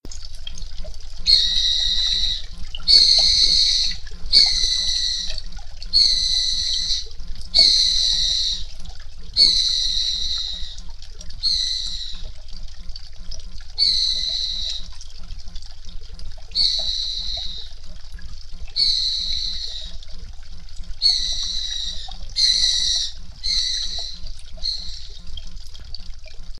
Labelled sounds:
Burrowing Owl (Athene cunicularia)
- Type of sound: alarm call
- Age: adult
- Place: Reserva do Setor Sítio de Recreio Caraíbas-Goiânia, Goiás, Brazil
- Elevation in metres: 750
- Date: 2020-03-27 23:25